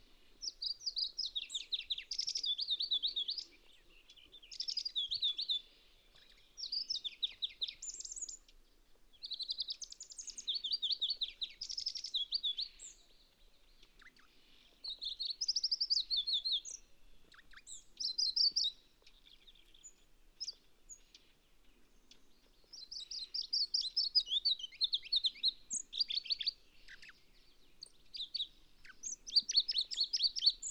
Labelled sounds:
Pallas's Leaf Warbler (Phylloscopus proregulus)
- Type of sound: song